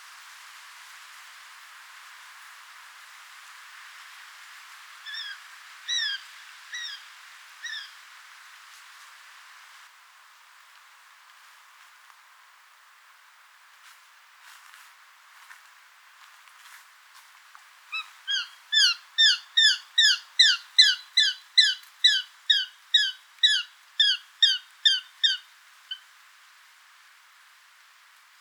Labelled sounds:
Eurasian Jay (Garrulus glandarius)